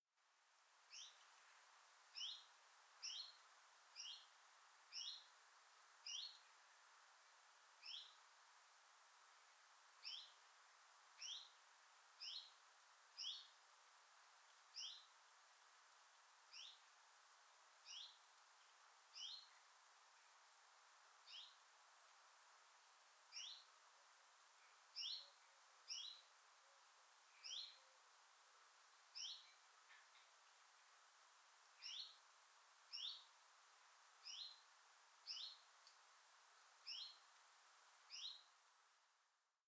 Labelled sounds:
Common Chiffchaff (Phylloscopus collybita)
- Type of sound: call
- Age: adult
- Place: Arnhem, Arnhem, Gelderland, Netherlands
- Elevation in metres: 40
- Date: 2016-09-26 07:47